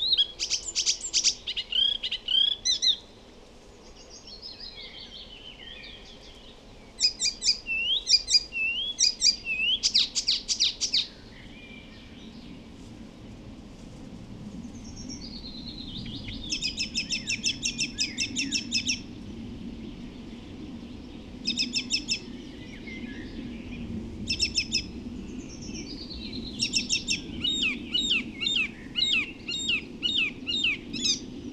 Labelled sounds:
Icterine Warbler (Hippolais icterina)
- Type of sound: song